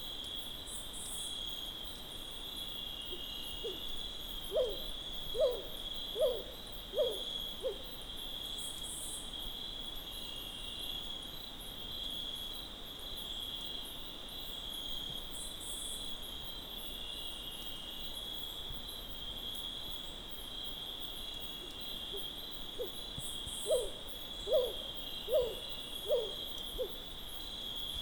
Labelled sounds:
Mottled Owl (Strix virgata)
- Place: Cali, Valle del Cauca, Colombia
- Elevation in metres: 2200
- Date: 2019-01-03 20:00